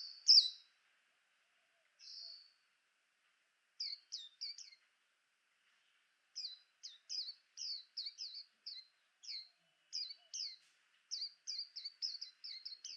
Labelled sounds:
Swinhoe's White-eye (Zosterops simplex)